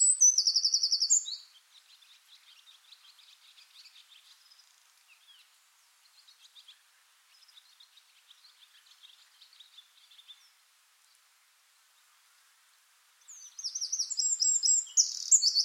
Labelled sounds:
Eurasian Wren (Troglodytes troglodytes)
- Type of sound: song